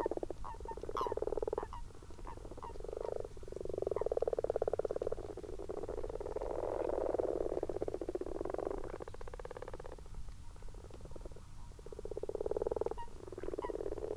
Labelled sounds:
Common Frog (Rana temporaria)
- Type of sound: advertisement call